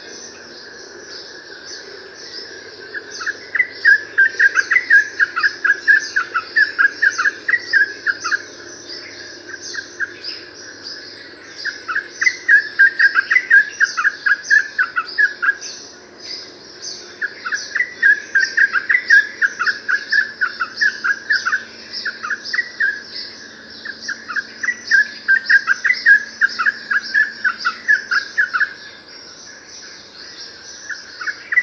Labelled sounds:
Yellow-vented Bulbul (Pycnonotus goiavier)
- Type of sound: song